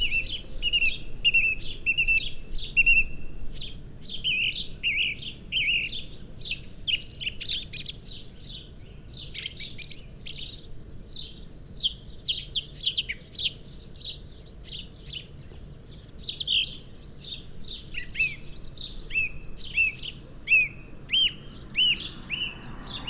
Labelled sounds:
Song Thrush (Turdus philomelos)
- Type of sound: song